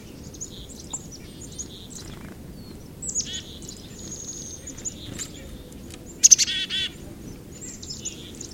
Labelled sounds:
Black-capped Chickadee (Poecile atricapillus)
- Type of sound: call
- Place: Sainte-Anne-de-Bellevue, Montreal, Quebec, Canada
- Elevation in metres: 40
- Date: 2014-03-06 15:38
- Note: Small group of BCCH near feeder. Recorded with ME66/K6 on LS-14 Modifications: None